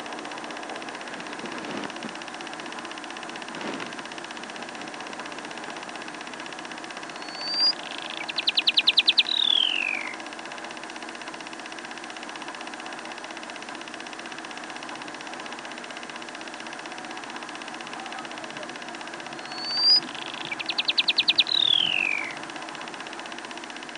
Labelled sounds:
African Rock Pipit (Anthus crenatus)
- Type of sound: song